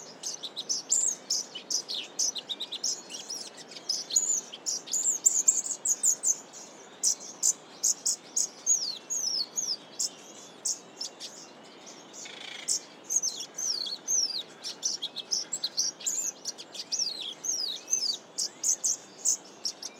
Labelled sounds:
Seychelles Sunbird (Cinnyris dussumieri)
- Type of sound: subsong